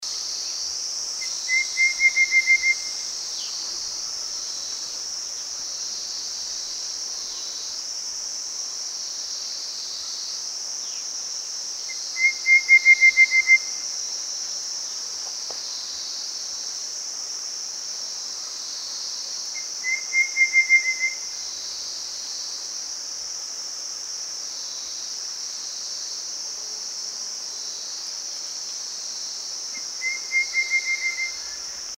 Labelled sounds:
Rufous-capped Babbler (Cyanoderma ruficeps)
- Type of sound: song
- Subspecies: ruficeps
- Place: Sengor, Bhutan
- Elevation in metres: 3000
- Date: 2012-11-17 11:30
- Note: Two birds seen here, one singing like this in thick understory cover in a bend in the road below Sengor